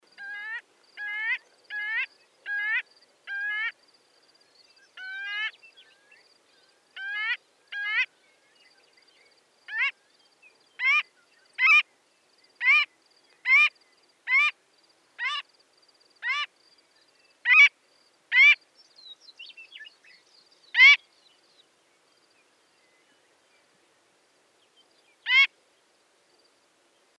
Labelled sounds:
Marbled Godwit (Limosa fedoa)
- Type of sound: call
- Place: Bowdoin National Wildlife Refuge, Phillips Co., Montana, United States
- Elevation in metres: 600
- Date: 2014-06-06 07:57
- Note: level display flight; presumably same bird as recent recording, but not specified (or probably known) short-grass prairie